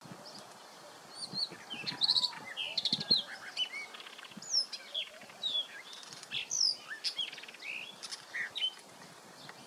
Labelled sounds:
Little Rock Thrush (Monticola rufocinereus)
- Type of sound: song
- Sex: male
- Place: Abha, Aseer Province, Saudi Arabia
- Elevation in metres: 2500
- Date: 2019-04-13 07:30